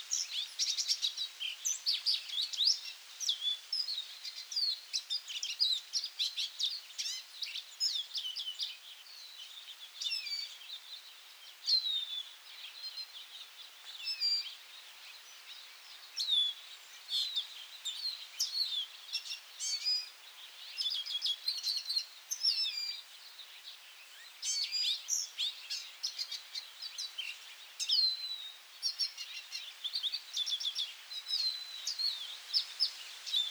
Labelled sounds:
Lesser Goldfinch (Spinus psaltria)
- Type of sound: song